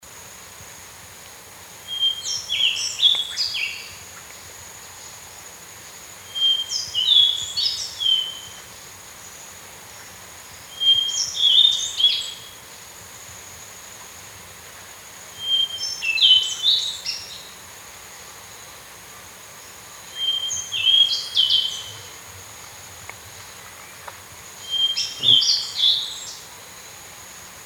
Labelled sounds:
Rufous-brown Solitaire (Cichlopsis leucogenys)
- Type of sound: song
- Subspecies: chubbi
- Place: Esmeraldas: El Placer, Ecuador
- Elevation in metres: 670
- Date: 1984-07-05